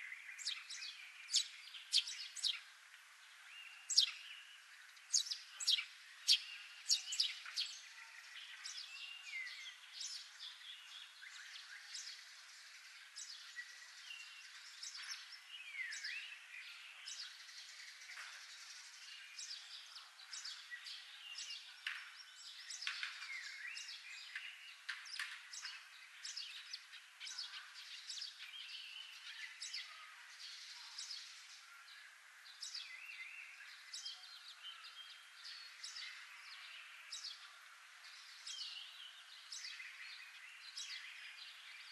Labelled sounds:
Eurasian Tree Sparrow (Passer montanus)